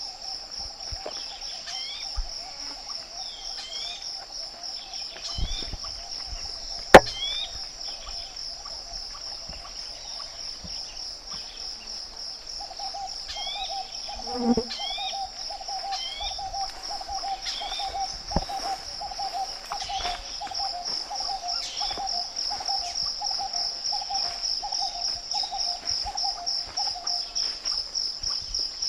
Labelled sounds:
Green-headed Sunbird (Cyanomitra verticalis)
- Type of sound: call
- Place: Mole National Park, Ghana
- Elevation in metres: 460
- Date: 2013-09-27 08:05
- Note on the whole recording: Upslurred mewing calls